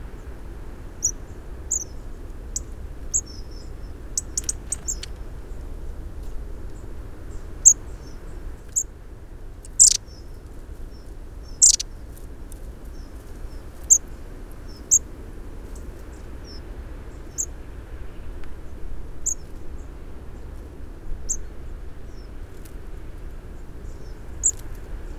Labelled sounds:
Long-tailed Tit (Aegithalos caudatus)
- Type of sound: call